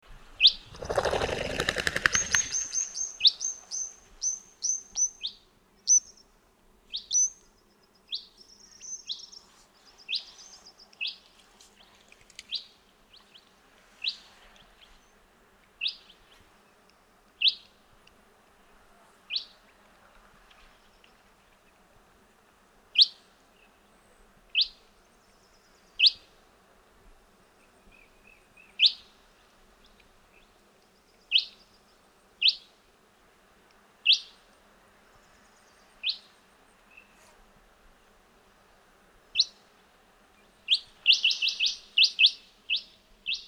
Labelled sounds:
Mulga Parrot (Psephotellus varius)
- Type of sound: call
- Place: Binya State Forest--Wattle Dam, New South Wales, Australia
- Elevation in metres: 180
- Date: 2016-01-12 19:40